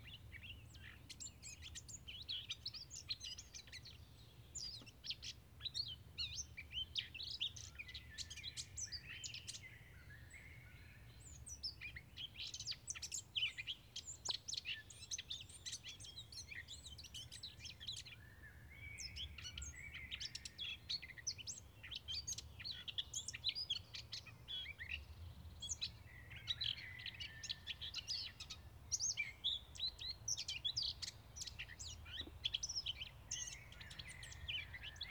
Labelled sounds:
Eurasian Blackcap (Sylvia atricapilla)